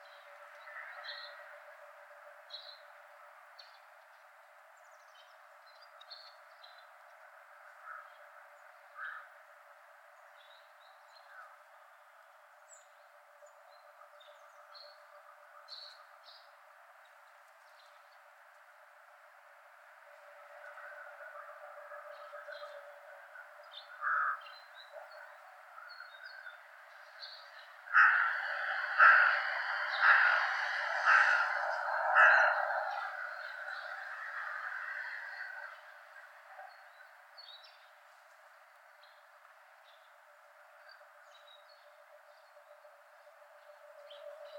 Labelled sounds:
Carrion Crow (Corvus corone)
- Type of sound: call